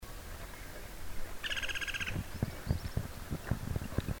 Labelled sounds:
Crimson-mantled Woodpecker (Colaptes rivolii)
- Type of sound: song
- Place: Lago de Tota, Boyacá, Colombia
- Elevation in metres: 3000
- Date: 2015-02-19 07:05